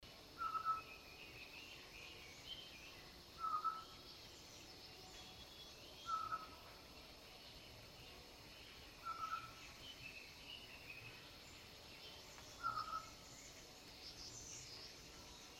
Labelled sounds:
Streak-breasted Scimitar Babbler (Pomatorhinus ruficollis)
- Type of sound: call, song
- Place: 20th Mile, Pedong, West Bengal, India
- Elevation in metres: 1700
- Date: 2017-06-25 07:27